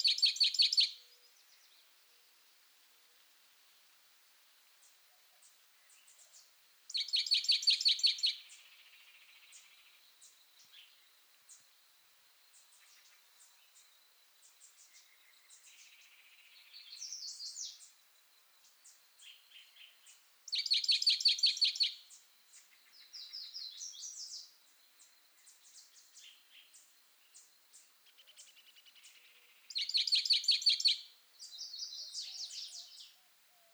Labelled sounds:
Canyon Towhee (Melozone fusca)
- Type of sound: song